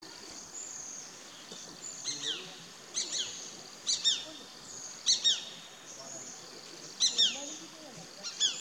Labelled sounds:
Shikra (Accipiter badius)
- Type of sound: call
- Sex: female
- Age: adult
- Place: latpanchar, Darjeeling, West Bengal, India
- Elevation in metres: 1100
- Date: 2020-02-28 12:30